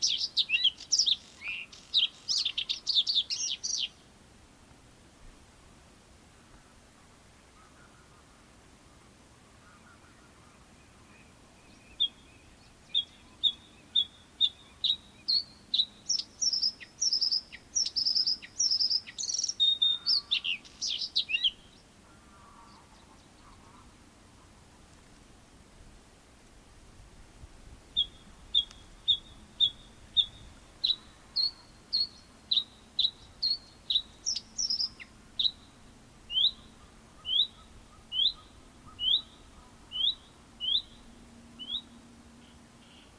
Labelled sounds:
Bluethroat (Luscinia svecica)
- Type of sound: song